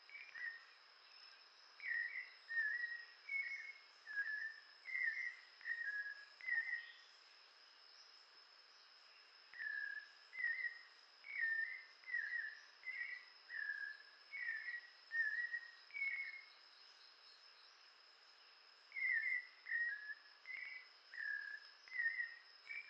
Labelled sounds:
White-necked Thrush (Turdus albicollis)
- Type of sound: song